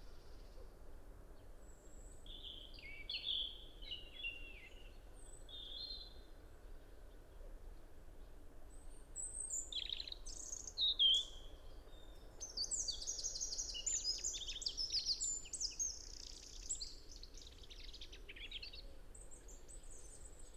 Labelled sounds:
European Robin (Erithacus rubecula)
- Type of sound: song